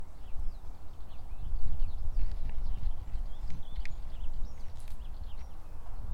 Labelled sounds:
Sardinian Warbler (Curruca melanocephala)
- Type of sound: song
- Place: Tarragonès (near Cambrils), Tarragona, Catalunya, Spain
- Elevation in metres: 30
- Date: 2020-05-18 09:00